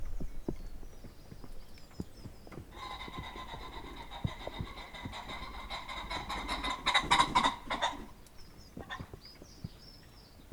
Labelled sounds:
Common Pheasant (Phasianus colchicus)
- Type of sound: call, flight call
- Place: Ryedale District (near Helperthorpe), North Yorkshire, England, United Kingdom
- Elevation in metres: 80
- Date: 2017-03-23 05:35
- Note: Pheasant calls ... not filtered ... Olympus LS 11 integral mics ... wind blast ... rain drops ... background noise